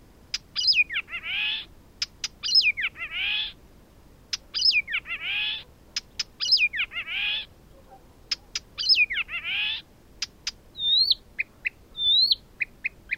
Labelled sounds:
Blyth's Reed Warbler (Acrocephalus dumetorum)
- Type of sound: song